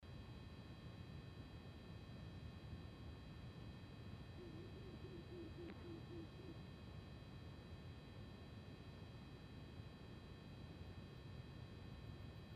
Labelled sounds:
Spectacled Imperial Pigeon (Ducula perspicillata)
- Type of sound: song
- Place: Morotai, km5 north of Sidowa, Moluccas, Indonesia
- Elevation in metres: 170
- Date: 2014-09-07 11:12